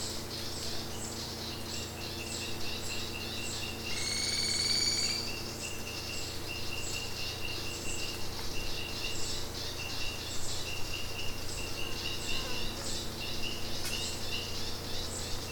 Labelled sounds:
Gabon Woodpecker (Dendropicos gabonensis)
- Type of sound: call
- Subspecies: gabonensis
- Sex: female
- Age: adult
- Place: Djomo, Bayanga, Sangha-Mbare, Central African Republic
- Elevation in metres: 380
- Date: 2021-02-16 02:00